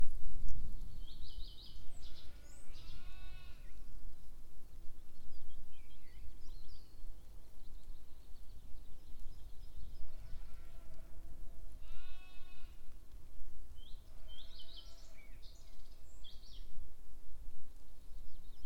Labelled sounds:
Common Redstart (Phoenicurus phoenicurus)
- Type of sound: song
- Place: Ryedale District (near Levisham), North Yorkshire, England, United Kingdom
- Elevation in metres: 140
- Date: 2022-05-11 10:30